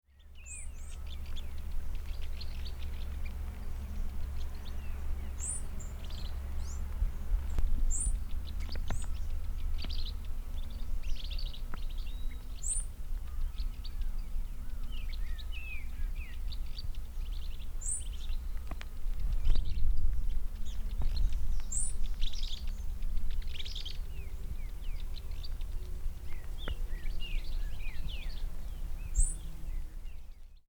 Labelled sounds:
Little Inca Finch (Incaspiza watkinsi)
- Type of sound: call
- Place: east of Bagua Grande, Peru
- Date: 2008-10-23 12:00